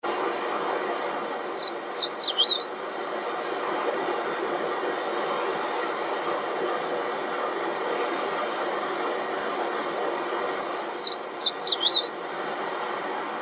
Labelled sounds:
Scaly-breasted Cupwing (Pnoepyga albiventer)
- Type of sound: song
- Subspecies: albiventer
- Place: Yangkhil Resort, Trongsa, Bhutan
- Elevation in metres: 2100
- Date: 2006-10-22
- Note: Saw a Whiskered Yuhina in the bush where this song came from and attributed it to this until I posted it and Hannu Jannes corrected it for me. Close to a tributary of the main river below in the valley, this was also before I went back to Bhutan as a recordist, makes a big difference. Filtered for river noise